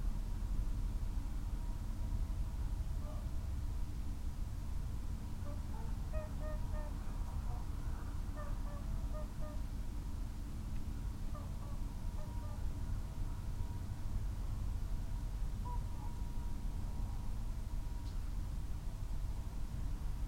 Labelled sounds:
Whooper Swan (Cygnus cygnus)